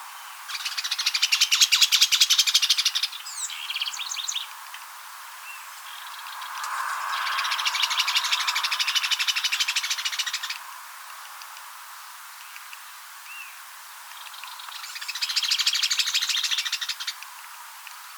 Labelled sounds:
Dusky-tailed Canastero (Pseudasthenes humicola)
- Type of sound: song
- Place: Nogales, Quillota, Región de Valparaíso, Chile
- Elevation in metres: 380
- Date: 2019-10-07 10:00